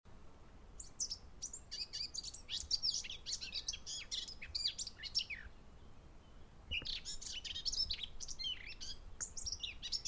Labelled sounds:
Eurasian Blackcap (Sylvia atricapilla)
- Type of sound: song
- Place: Pilat Natural Regional Park (near Pélussin), Loire, Auvergne-Rhône-Alpes, France
- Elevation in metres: 1100
- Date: 2013-07-21 10:00
- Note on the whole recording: J'ai monté le volume de 3db